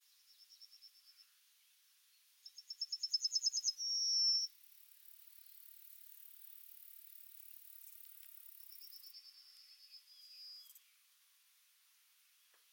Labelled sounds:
Yellowhammer (Emberiza citrinella)
- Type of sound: song
- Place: Clanfield, Oxfordshire, England, United Kingdom
- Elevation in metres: 70
- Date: 2015-07-12 19:30